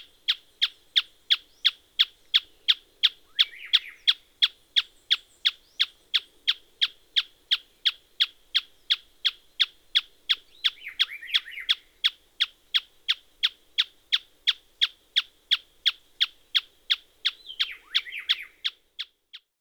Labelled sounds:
Diamantina Tapaculo (Scytalopus diamantinensis)
- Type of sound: song